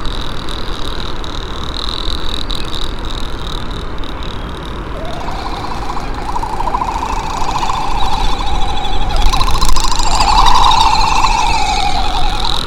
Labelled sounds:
Great Frigatebird (Fregata minor)